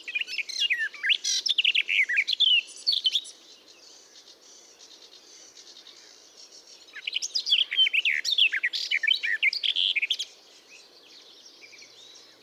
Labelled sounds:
Garden Warbler (Sylvia borin)
- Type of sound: song